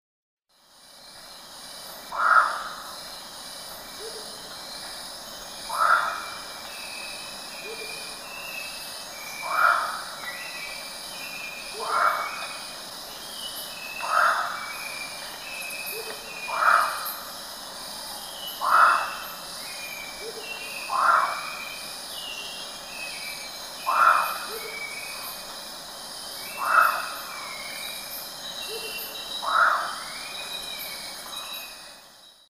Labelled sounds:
Baudo Guan (Penelope ortoni)
- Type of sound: call
- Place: Esmeraldas: Playa de Oro, foothill zone ca. 7 km E of village, Río Santiago, Ecuador
- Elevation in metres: 300
- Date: 1997-05-06